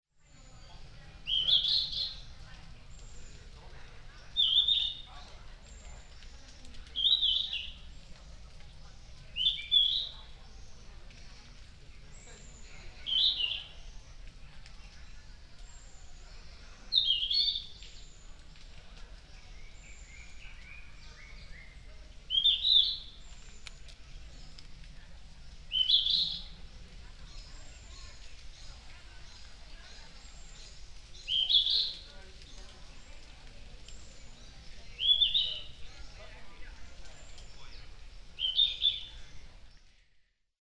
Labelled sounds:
Yellow-rumped Flycatcher (Ficedula zanthopygia)
- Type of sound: song
- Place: Ming Tombs, Zhongshan, Nanjing, Jiangsu, China
- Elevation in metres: 70
- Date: 2019-05-31 11:40
- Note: Same individual as XC478768. Singing from middle levels of mixed broadleaf forest, below the canopy